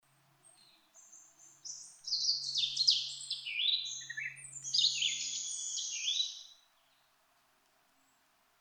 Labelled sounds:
Ovenbird (Seiurus aurocapilla)
- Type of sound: flight song
- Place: Sleepy Creek WMA, Berkeley Co., WV, United States
- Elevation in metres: 182
- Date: 2010-04-14 19:30